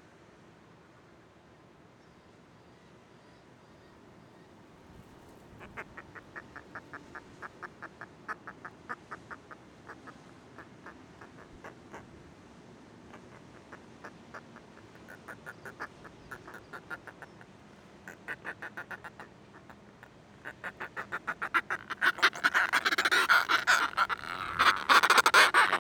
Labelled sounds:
Northern Fulmar (Fulmarus glacialis)
- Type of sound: call